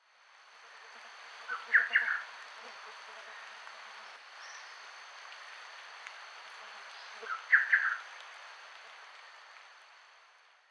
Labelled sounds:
Collared Babbler (Gampsorhynchus torquatus)
- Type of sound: call
- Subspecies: torquatus
- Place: Nam Kat Yorla Pa (waterfall road), Oudomxay, Laos
- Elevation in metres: 800
- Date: 2020-06-15 07:00